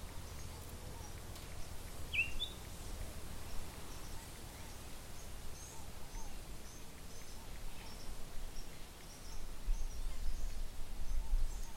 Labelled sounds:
Yellow Oriole (Icterus nigrogularis)
- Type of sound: song